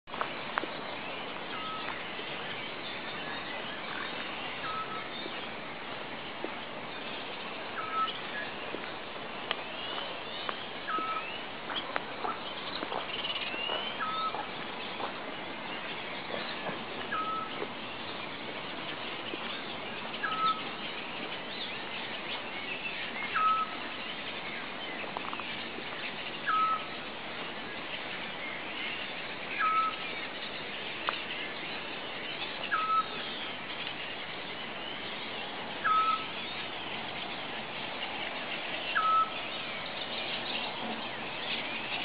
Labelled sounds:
Eurasian Scops Owl (Otus scops)
- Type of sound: call
- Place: Angera, Varese, Lombardy, Italy
- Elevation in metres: 200
- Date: 2010-04-15 21:00